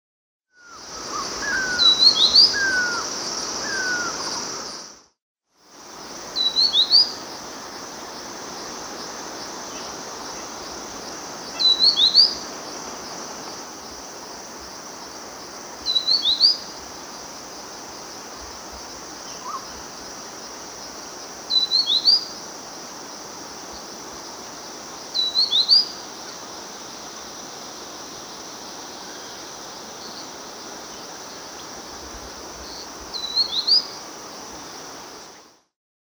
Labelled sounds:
Grey-headed Canary-flycatcher (Culicicapa ceylonensis)
- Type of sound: song
- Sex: male
- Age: adult
- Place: Mangde Chu River bridge, near Wangdinong camp, Trongsa, Bhutan
- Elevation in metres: 700
- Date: 1994-05-07 11:45